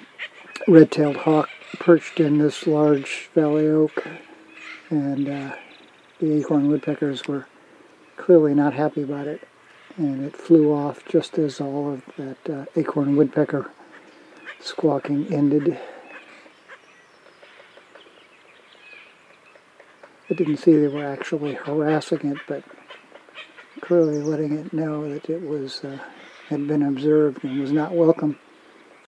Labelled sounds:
Acorn Woodpecker (Melanerpes formicivorus)